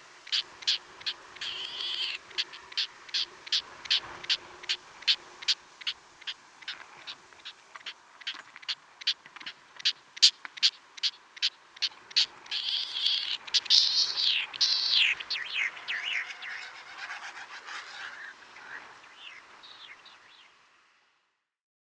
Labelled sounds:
Latham's Snipe (Gallinago hardwickii)
- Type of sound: song